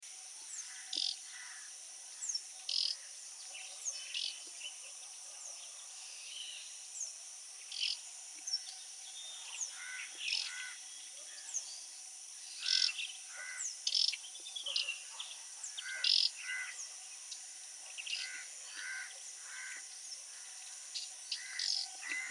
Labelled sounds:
Taiga Flycatcher (Ficedula albicilla)
- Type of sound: call
- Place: Kings School, Margao, India
- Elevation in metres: 30
- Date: 2020-11-08 07:30